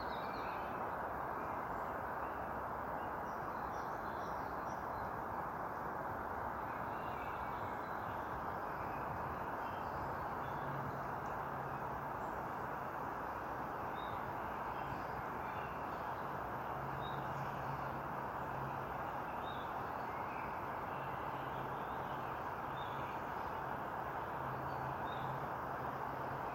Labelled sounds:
Red-breasted Flycatcher (Ficedula parva)
- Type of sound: song